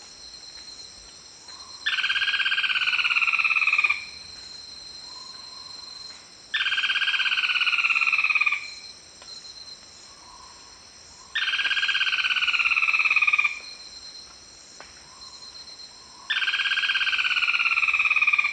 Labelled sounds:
Olive-backed Foliage-gleaner (Automolus infuscatus)
- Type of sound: song